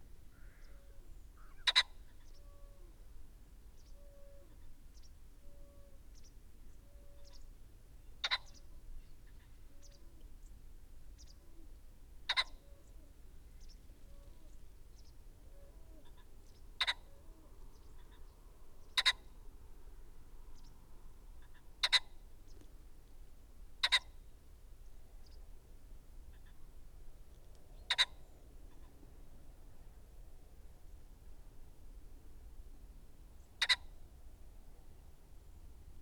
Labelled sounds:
Common Pheasant (Phasianus colchicus)
- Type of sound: call